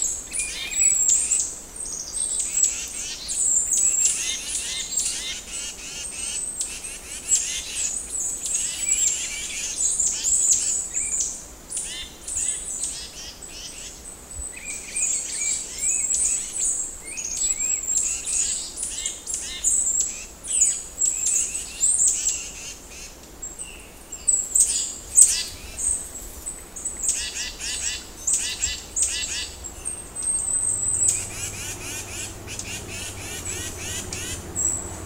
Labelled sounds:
Tufted Titmouse (Baeolophus bicolor)